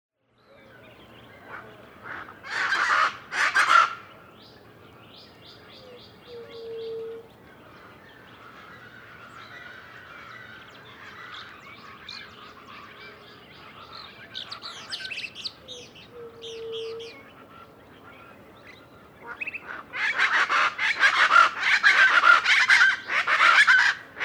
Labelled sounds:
Plain Chachalaca (Ortalis vetula)
- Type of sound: call, song
- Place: Santa Ana National Wildlife Refuge, Texas, United States
- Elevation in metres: 30
- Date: 2012-04-12 08:28